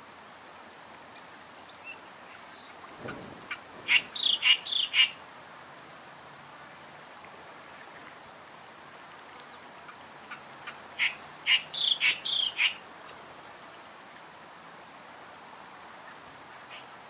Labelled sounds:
Clamorous Reed Warbler (Acrocephalus stentoreus)
- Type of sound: song